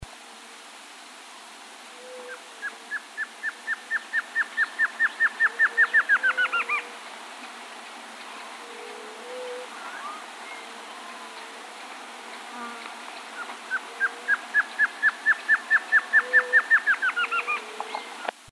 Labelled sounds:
Black-crested Antshrike (Sakesphorus canadensis)
- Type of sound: Song
- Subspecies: pulchellus
- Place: Sabana Grande (aprox 20 km al W de la ciudad de Riohacha), Municipio Riohacha, La Guajira, Colombia
- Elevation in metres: 3
- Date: 2000-11-01